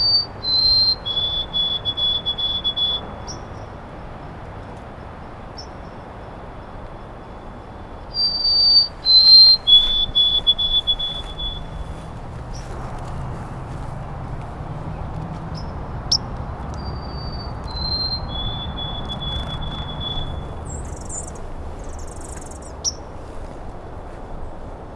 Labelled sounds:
White-throated Sparrow (Zonotrichia albicollis)
- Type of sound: song